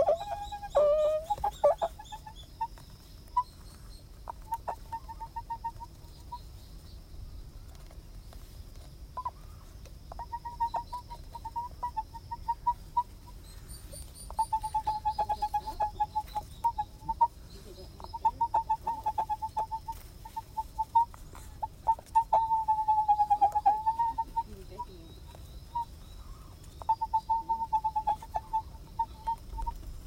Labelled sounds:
White-necked Petrel (Pterodroma cervicalis)
- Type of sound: call